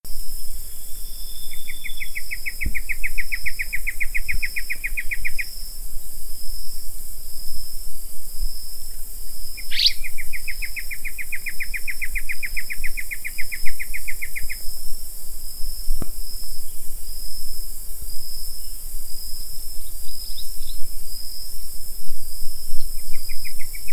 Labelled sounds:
Black-hooded Antwren (Formicivora erythronotos)
- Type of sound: song
- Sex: male
- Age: adult
- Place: Angra dos Reis - RJ, Brazil
- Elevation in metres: 240
- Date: 2021-09-26 8:49